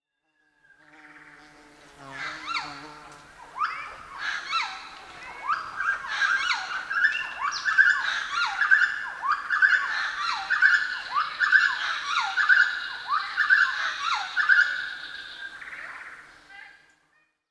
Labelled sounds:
Helmeted Friarbird (Philemon buceroides)
- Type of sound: duet, song
- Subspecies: ammitophilus
- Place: Kakadu National Park (near Kakadu), Northern Territory, Australia
- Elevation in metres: 80
- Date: 2012-10-23 06:00